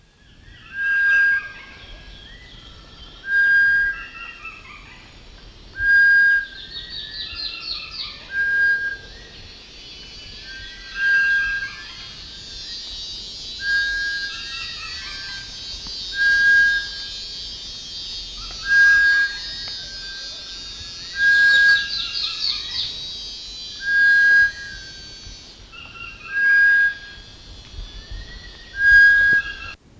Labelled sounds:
Cinereous Tinamou (Crypturellus cinereus)
- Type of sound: song
- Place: Noel Kempff Mercado National Park, Los Fierros, Peru
- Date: 2002-10-27
- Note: Distance to mike: 40 m. series of whitles. Habitat: Evergreen lowland forest, Terra firme forest. Ref: NKM01A30